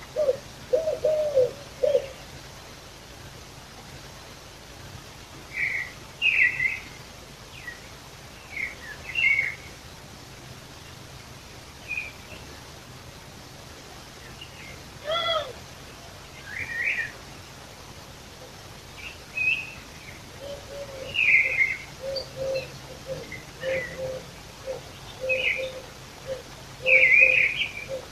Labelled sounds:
Eurasian Collared Dove (Streptopelia decaocto)